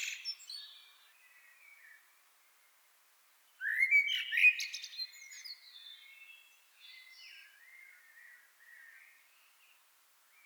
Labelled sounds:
Common Blackbird (Turdus merula)
- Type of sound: dawn song